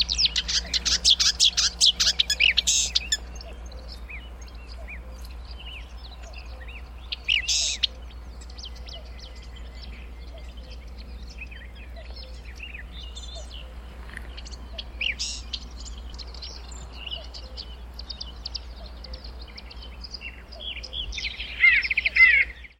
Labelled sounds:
Marsh Warbler (Acrocephalus palustris)
- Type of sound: song